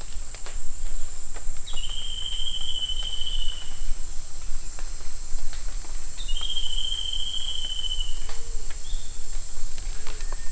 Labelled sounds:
Trilling Gnatwren (Ramphocaenus melanurus)
- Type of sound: song